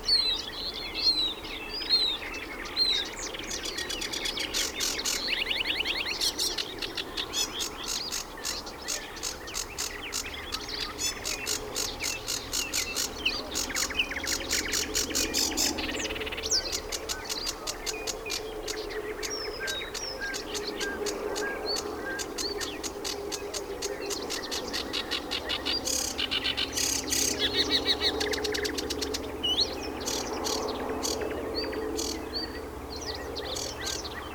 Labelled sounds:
Sedge Warbler (Acrocephalus schoenobaenus)
- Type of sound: song